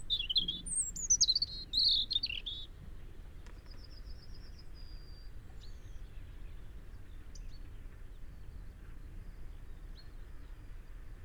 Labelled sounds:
European Robin (Erithacus rubecula)
- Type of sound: song